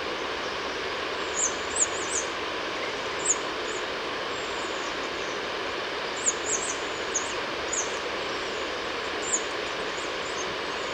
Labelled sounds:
Hawfinch (Coccothraustes coccothraustes)
- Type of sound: call